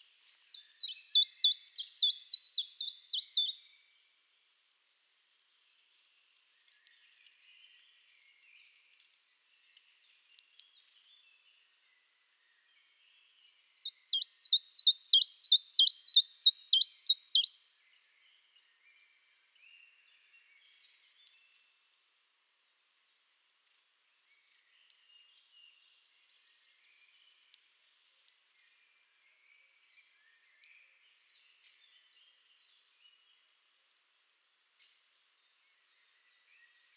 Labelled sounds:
Common Chiffchaff (Phylloscopus collybita)
- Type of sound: song